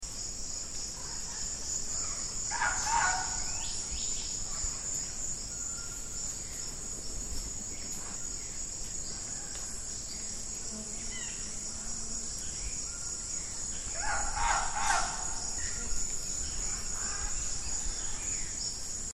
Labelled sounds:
Red-throated Caracara (Ibycter americanus)
- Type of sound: call
- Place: Orellana, Ecuador
- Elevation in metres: 240
- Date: 2012-12-20 10:00